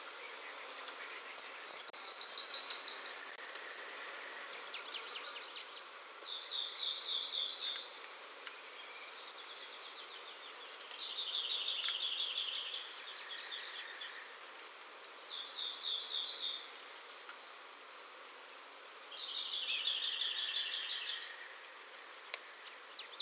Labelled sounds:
Rock Wren (Salpinctes obsoletus)
- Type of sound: song